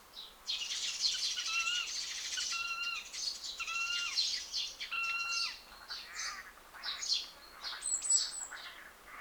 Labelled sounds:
Water Rail (Rallus aquaticus)
- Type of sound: call
- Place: Kompleks Rezerwatowy Stawno (near Ruda Milicka), milicki, Województwo dolnośląskie, Poland
- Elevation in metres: 110
- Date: 2020-09-16 09:00